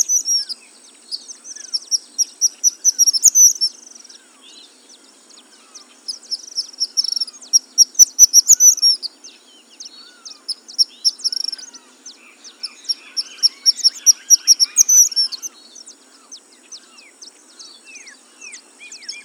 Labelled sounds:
White-throated Kingbird (Tyrannus albogularis)